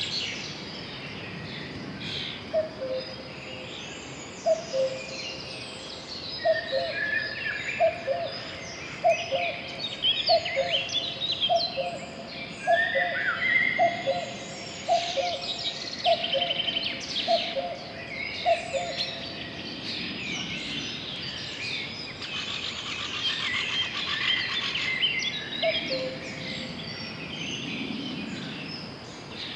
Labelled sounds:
Common Cuckoo (Cuculus canorus)